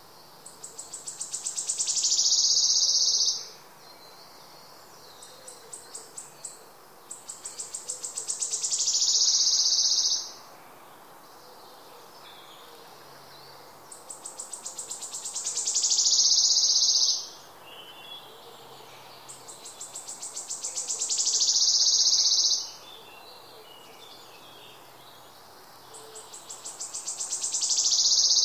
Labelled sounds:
Wood Warbler (Phylloscopus sibilatrix)
- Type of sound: song